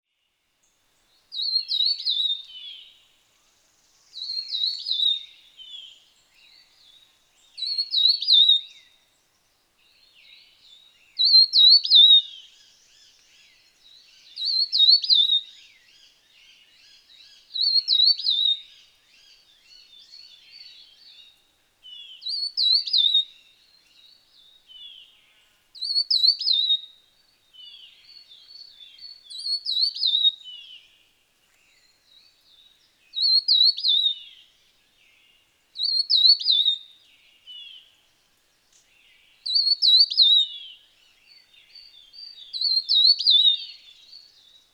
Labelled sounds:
Bar-throated Minla (Actinodura strigula)
- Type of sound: song
- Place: Sau Kharak, Uttarakhand, India
- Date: 2019-04-22 5:37